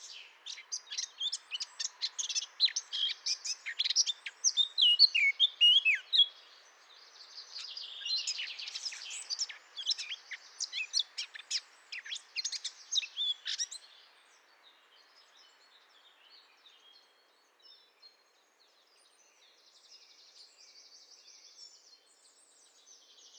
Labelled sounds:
Eurasian Blackcap (Sylvia atricapilla)